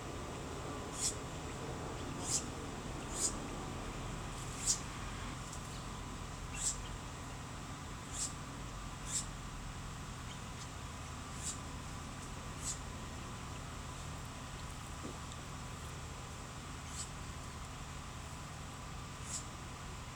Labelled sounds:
Compact Weaver (Ploceus superciliosus)